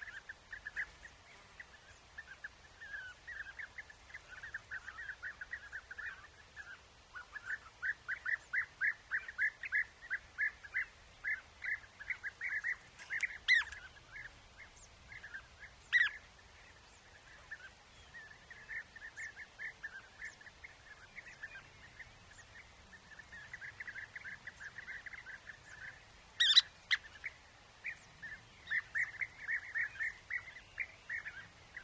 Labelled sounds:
European Bee-eater (Merops apiaster)